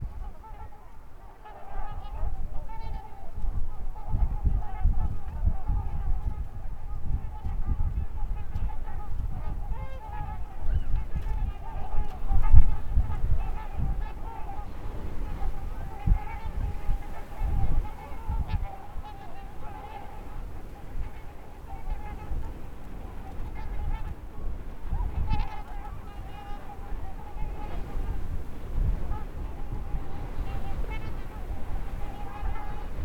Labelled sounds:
Trumpeter Swan (Cygnus buccinator)
- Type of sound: call
- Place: Swift Dam Area, Pondera County, Montana, United States
- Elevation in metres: 1400
- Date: 2016-11-19 17:34